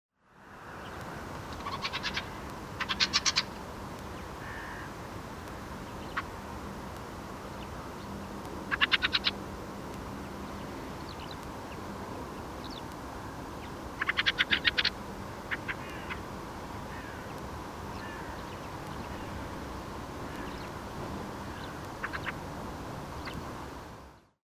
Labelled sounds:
Fieldfare (Turdus pilaris)
- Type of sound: flight call
- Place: Kalmthoutse Heide, Antwerpen, Belgium
- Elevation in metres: 20
- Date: 2020-10-31 10:00
- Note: Single bird in flight on migration